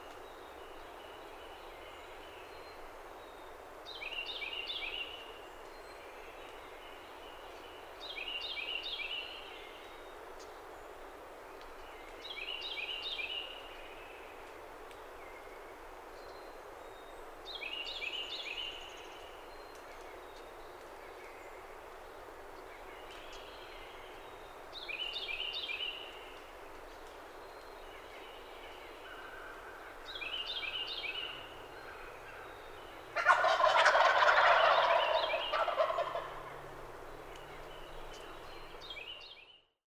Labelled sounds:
Wild Turkey (Meleagris gallopavo)
- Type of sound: song